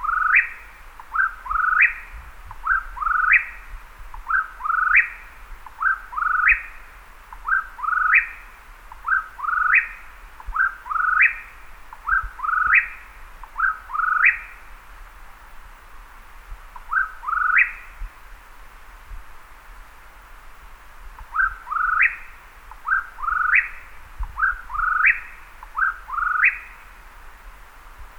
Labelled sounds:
Mexican Whip-poor-will (Antrostomus arizonae)
- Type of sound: song